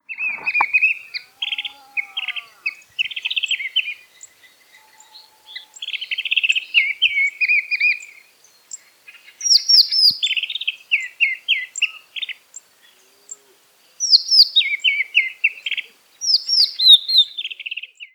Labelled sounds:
Chestnut-vented Warbler (Curruca subcoerulea)
- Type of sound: call
- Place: Klerksdorp, Southern DC, North West, South Africa
- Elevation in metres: 1400
- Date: 2019-04-07 07:30
- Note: Different call from bird in exotic bluegum tree. Mimicking?